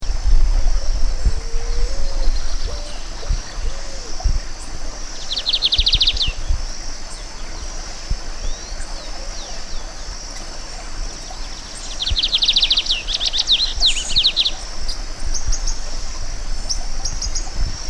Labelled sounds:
Lined Seedeater (Sporophila lineola)
- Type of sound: song
- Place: Santo Antônio do Pinhal, São Paulo, Brazil
- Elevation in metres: 1000
- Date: 2009-12-20 12:00